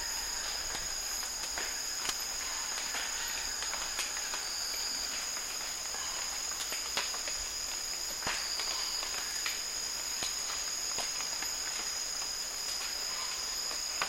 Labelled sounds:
Dusky Megapode (Megapodius freycinet)
- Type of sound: alarm call
- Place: Weda, Central Halmahera, North Maluku, Indonesia
- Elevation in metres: 80
- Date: 2014-09-23 09:00